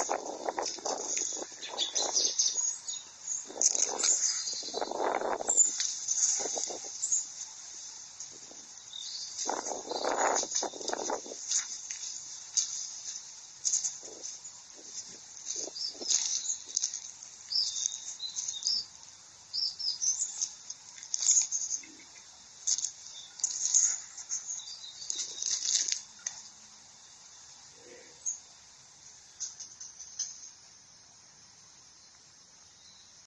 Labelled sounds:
Song Thrush (Turdus philomelos)
- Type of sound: song